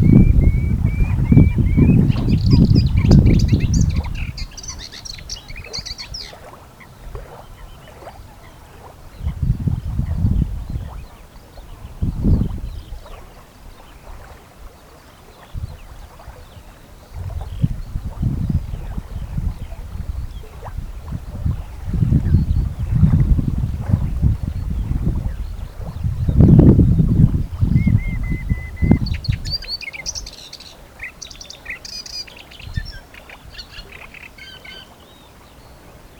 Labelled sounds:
Moustached Warbler (Acrocephalus melanopogon)
- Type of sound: song